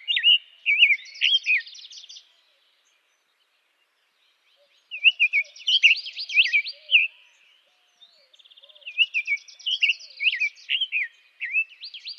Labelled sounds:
Summer Tanager (Piranga rubra)
- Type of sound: song